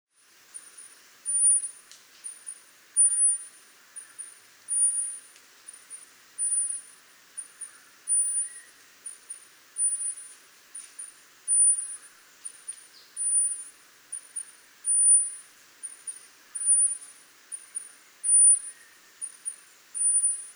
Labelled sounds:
Bornean Stubtail (Urosphena whiteheadi)